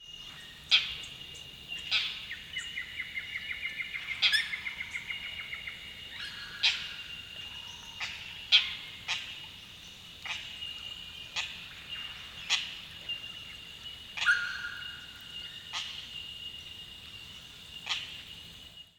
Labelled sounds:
Oriental Dollarbird (Eurystomus orientalis)
- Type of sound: call
- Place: Dharug National Park (near Gunderman), New South Wales, Australia
- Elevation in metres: 220
- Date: 2013-11-23 09:00